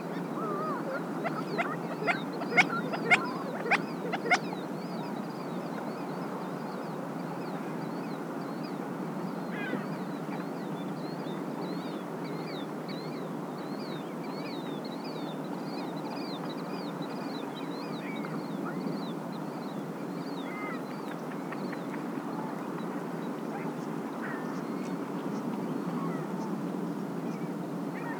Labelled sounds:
Gambel's Quail (Callipepla gambelii)
- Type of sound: call